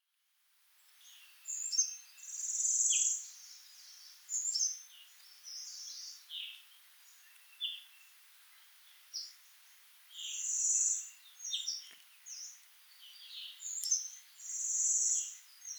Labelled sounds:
Yellow-bellied Fantail (Chelidorhynx hypoxanthus)
- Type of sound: call, song
- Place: Phou Sam Soum, Xiangkhouang, Laos
- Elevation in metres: 2400
- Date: 2022-04-09 09:30